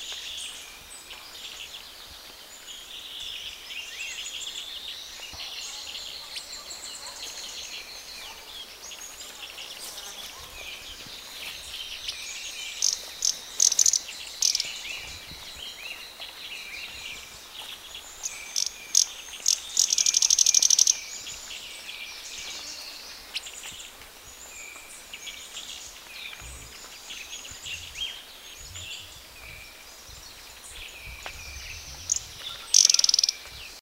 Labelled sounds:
Ward's Flycatcher (Pseudobias wardi)
- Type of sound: song